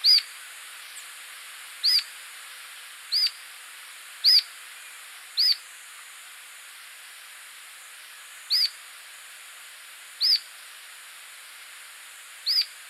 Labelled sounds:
Rough-legged Tyrannulet (Phyllomyias burmeisteri)